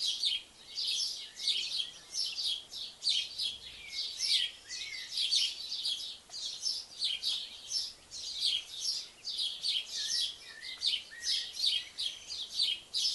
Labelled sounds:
House Sparrow (Passer domesticus)